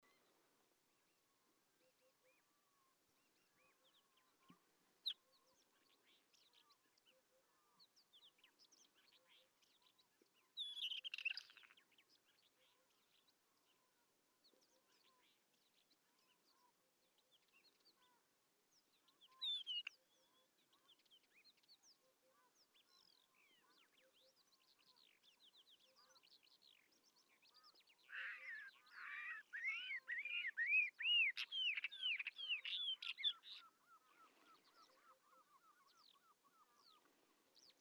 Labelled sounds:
Isabelline Wheatear (Oenanthe isabellina)
- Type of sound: song, song flight
- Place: Telmen Nuur, Mongolia
- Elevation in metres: 2170
- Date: 2013-05-28 06:33